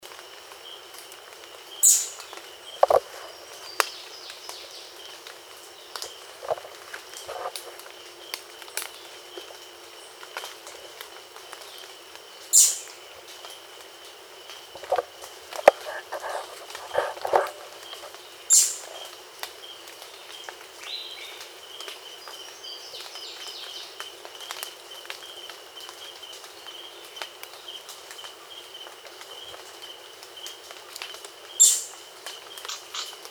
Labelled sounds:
Ceara Gnateater (Conopophaga cearae)
- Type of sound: call
- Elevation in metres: 130
- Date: 2020-10-17 07:30